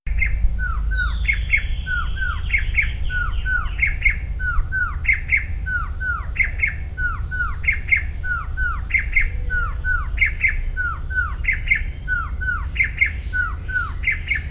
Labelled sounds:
Yellow-tailed Oriole (Icterus mesomelas)
- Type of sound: song
- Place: Old Gamboa Road, Panama Province, Panama
- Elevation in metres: 90
- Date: 2017-11-08 07:57